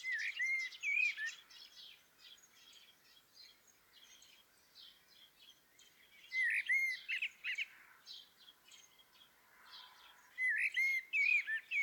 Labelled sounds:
Common Blackbird (Turdus merula)
- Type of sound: song